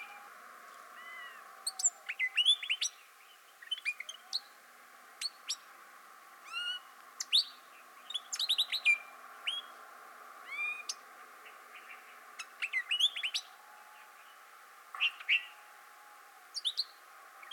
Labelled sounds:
Arabian Golden-winged Grosbeak (Rhynchostruthus percivali)
- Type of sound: song